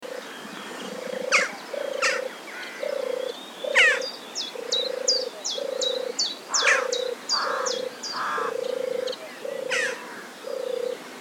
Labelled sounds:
European Turtle Dove (Streptopelia turtur)
- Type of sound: song
- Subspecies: turtur
- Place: Martin Down NR, New Forest District, Hampshire, England, United Kingdom
- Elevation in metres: 140
- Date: 2016-06-18 13:23
- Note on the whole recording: Different individual to XC324238, XC324239. In the outer branches of the largest deciduous tree within a bushy area